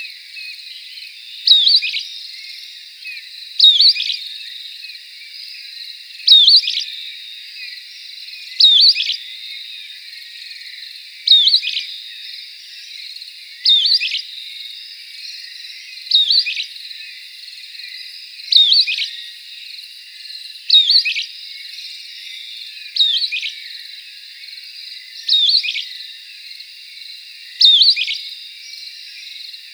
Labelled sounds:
Sulphur-bellied Flycatcher (Myiodynastes luteiventris)
- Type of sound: dawn song